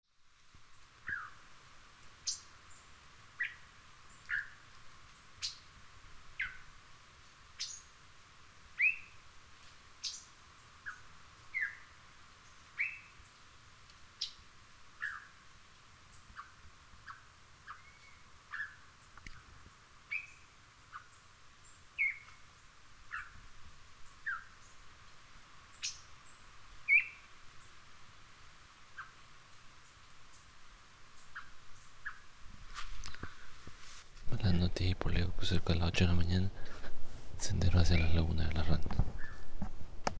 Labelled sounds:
Blue-and-white Mockingbird (Melanotis hypoleucus)
- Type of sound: call, song
- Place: Juayua, Sonsonate, El Salvador
- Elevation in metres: 1800
- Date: 2016-11-07 08:00